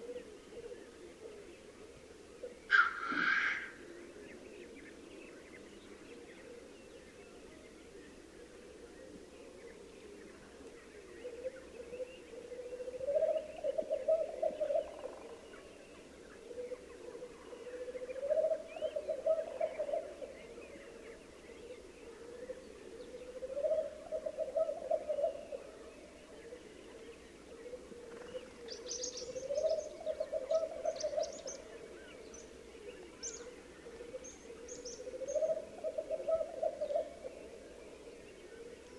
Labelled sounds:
Black Grouse (Lyrurus tetrix)
- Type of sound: song